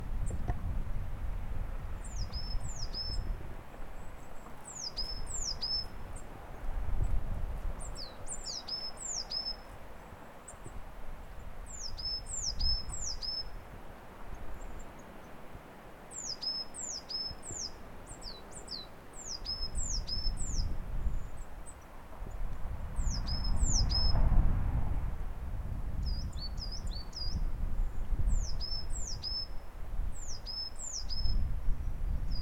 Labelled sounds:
Coal Tit (Periparus ater)
- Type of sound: call, song
- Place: Rum Ferry Terminal, Highland Council, Scotland, United Kingdom
- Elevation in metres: 10
- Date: 2021-03-13 10:40